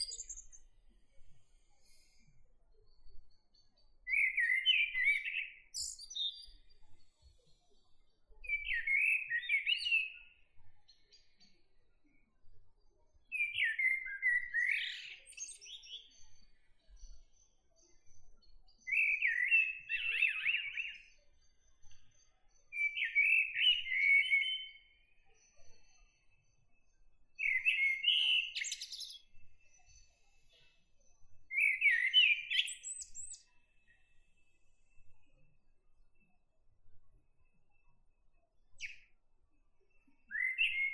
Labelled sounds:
Common Blackbird (Turdus merula)
- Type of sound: song